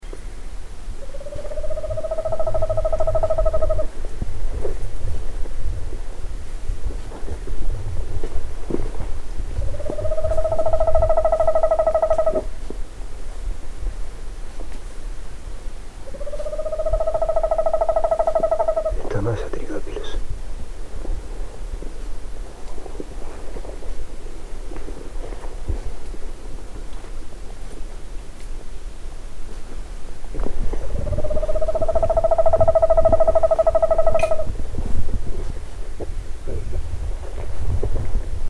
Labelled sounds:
Long-tufted Screech Owl (Megascops sanctaecatarinae)
- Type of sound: song
- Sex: female
- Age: adult
- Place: Forestal Belga (Cruce Caballero), San Pedro, Misiones, Argentina
- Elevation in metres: 420
- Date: 2019-10-22 22:30
- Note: Territorio 02. Aves Argentinas/AOP (Informe Aves Forestal Belga: especie 09). BLL538-86 (Arroyo Persiguero, a 5 km del Campamento Yacutoro-Arroyo Toro). Arroyo Persiguero -26°32'57,16"S 53°46'35,62"W- (a 5 km del Campamento Yacutoro-Arroyo Toro). Foto asociada de Francisco Fernández Táboas en eBird y/o informe de Aves Argentinas